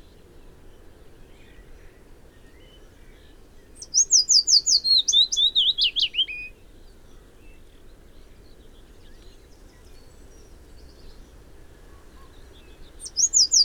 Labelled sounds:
Willow Warbler (Phylloscopus trochilus)
- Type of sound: song